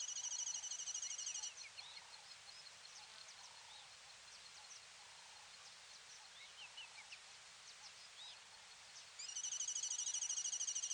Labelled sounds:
Tinkling Cisticola (Cisticola rufilatus)
- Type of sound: song